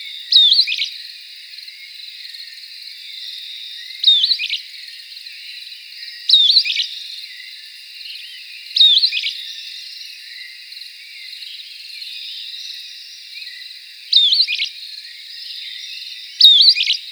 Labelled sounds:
Sulphur-bellied Flycatcher (Myiodynastes luteiventris)
- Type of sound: dawn song